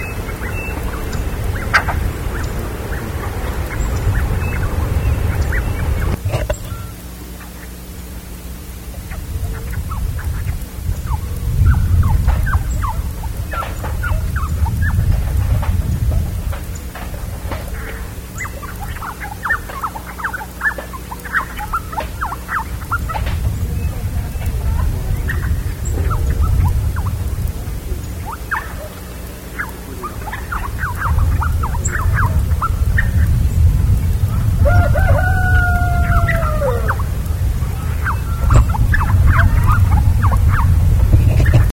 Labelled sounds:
Bicolored Wren (Campylorhynchus griseus)
- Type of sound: song